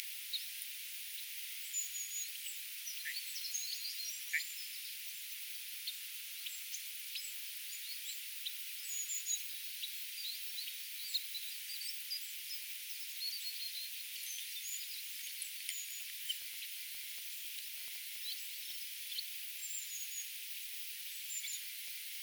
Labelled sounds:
Ortolan Bunting (Emberiza hortulana)
- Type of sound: flight call
- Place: Vijfhoek Diemen, Netherlands
- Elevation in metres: 0
- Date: 2018-09-02 08:55